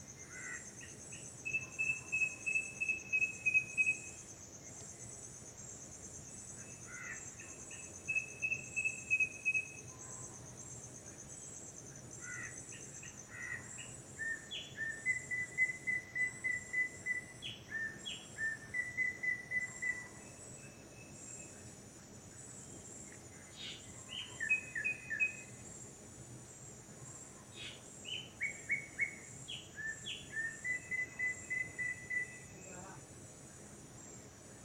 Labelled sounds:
White-bellied Drongo (Dicrurus caerulescens)